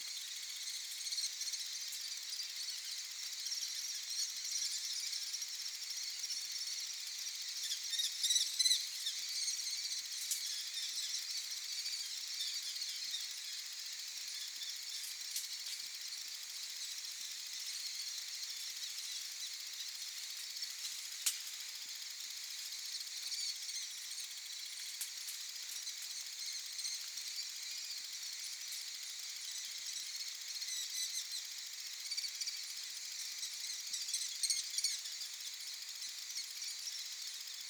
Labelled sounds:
Amur Falcon (Falco amurensis)
- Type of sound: call
- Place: Doyang Reservoir, Wokha, Nagaland, India
- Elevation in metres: 360
- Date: 2016-11-05 13:00
- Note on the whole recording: Part of roosting flock of c50,000 birds